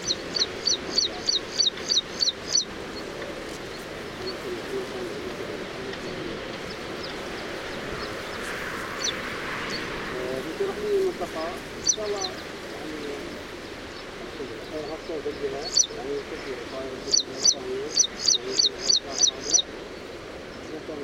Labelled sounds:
Graceful Prinia (Prinia gracilis)
- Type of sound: song